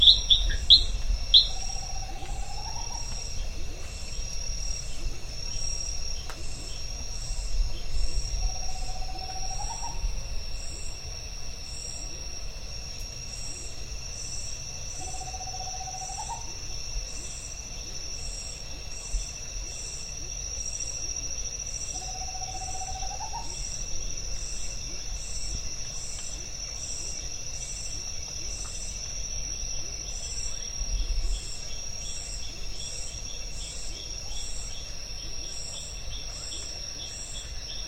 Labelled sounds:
Tropical Screech Owl (Megascops choliba)
- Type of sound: song
- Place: Bonfinópolis, Bonfinópolis, Goiás, Brazil
- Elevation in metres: 850
- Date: 2016-11-06 20:00